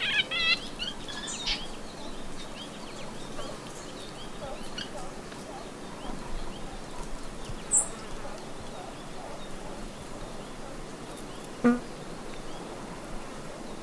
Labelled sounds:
Red-breasted Nuthatch (Sitta canadensis)